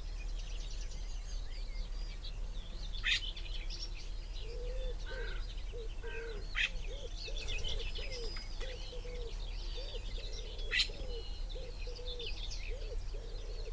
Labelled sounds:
Common Blackbird (Turdus merula)